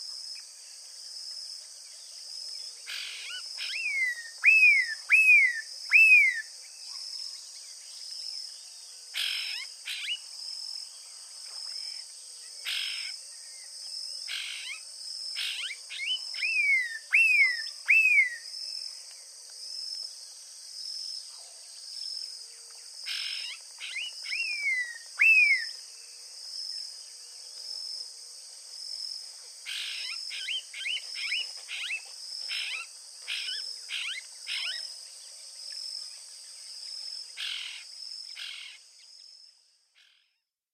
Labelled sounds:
Black-capped Donacobius (Donacobius atricapilla)
- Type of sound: call, song
- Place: Reserva Ecológica de Guapi Açu (REGUA), RJ, Brazil
- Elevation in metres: 30
- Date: 2015-09-27 09:30